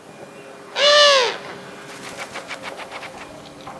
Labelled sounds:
Eurasian Collared Dove (Streptopelia decaocto)
- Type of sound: flight call, wing flapping
- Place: Hyères, Var, Provence-Alpes-Côte d'Azur, France
- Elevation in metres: 60
- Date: 2017-06-21 07:00